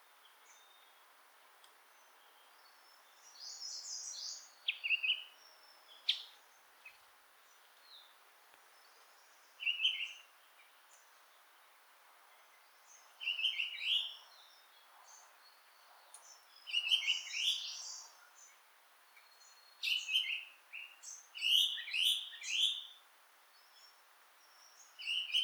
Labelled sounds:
Striated Bulbul (Alcurus striatus)